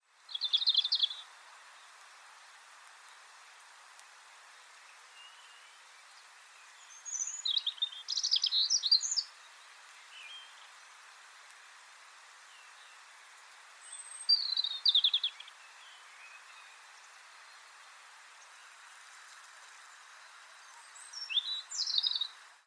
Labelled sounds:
European Robin (Erithacus rubecula)
- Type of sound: song
- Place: Estuário do Âncora, Caminha, Viana do Castelo, Portugal
- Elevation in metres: 0
- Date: 2023-03-11 18:21